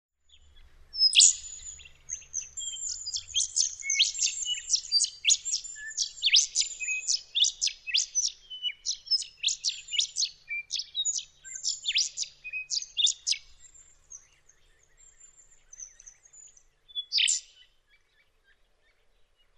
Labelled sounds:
Rufous Songlark (Cincloramphus mathewsi)
- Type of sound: song
- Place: Old Calder Highway, Hattah, Victoria, Australia
- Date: 2023-10-20 08:00